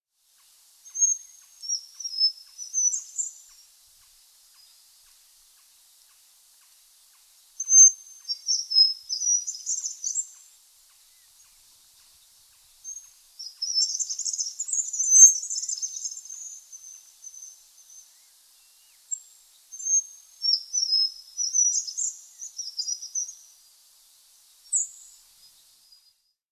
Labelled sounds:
Bluish Flowerpiercer (Diglossa caerulescens)
- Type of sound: song
- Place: Abra Patricia road, San Martín, Peru
- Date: 2008-01-05 07:40
- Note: ID certainty 100%. (Archiv. tape 526 side A track 105 seq. A)